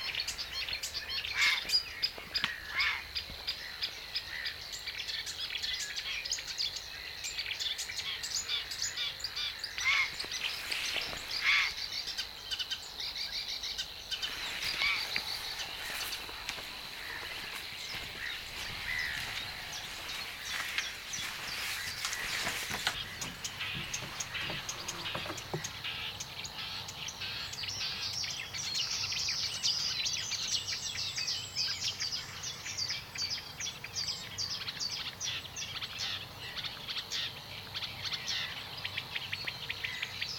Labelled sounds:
Savi's Warbler (Locustella luscinioides)
- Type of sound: song